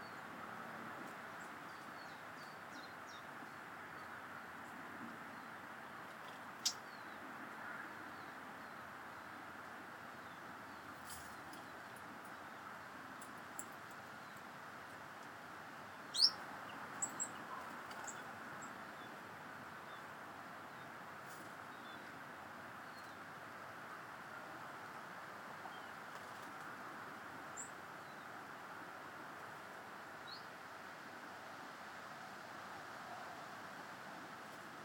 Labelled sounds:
Eurasian Nuthatch (Sitta europaea)
- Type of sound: call